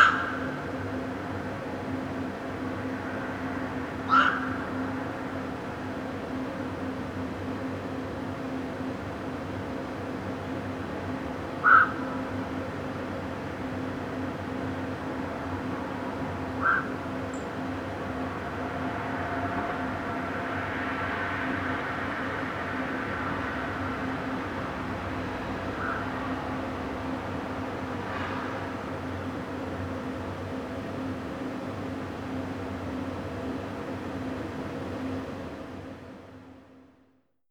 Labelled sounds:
Black-crowned Night Heron (Nycticorax nycticorax)